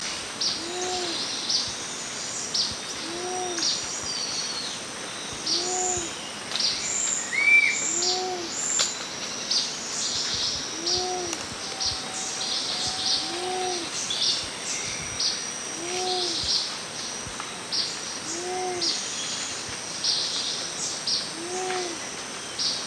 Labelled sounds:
Grey-headed Dove (Leptotila plumbeiceps)
- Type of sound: song
- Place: Uxpanapa road, Vera Cruz, Mexico
- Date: 2001-03-18 10:00
- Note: ID certainty 100%. (Archiv. tape 124 side A track 44 seq. A)